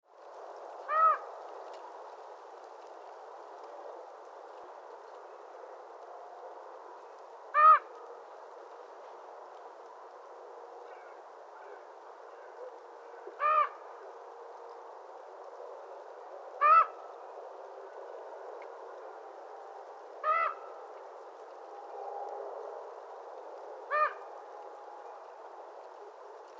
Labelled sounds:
Northern Raven (Corvus corax)
- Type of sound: begging call, call
- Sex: male
- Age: adult
- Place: Gmina Kikół (near Wolęcin), Powiat lipnowski, Kujawsko-Pomorskie, Poland
- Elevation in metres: 110
- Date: 2024-02-14 15:00
- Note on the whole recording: Female by the nest begging for food